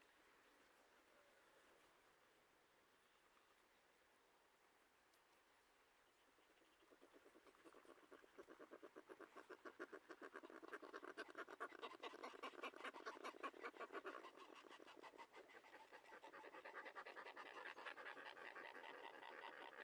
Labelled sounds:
Antarctic Petrel (Thalassoica antarctica)